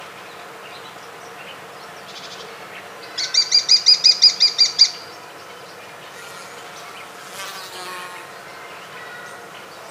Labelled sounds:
Lesser Spotted Woodpecker (Dryobates minor)
- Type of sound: song
- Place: Montpellier, Hérault, Occitanie, France
- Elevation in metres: 40
- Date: 2023-11-11 10:19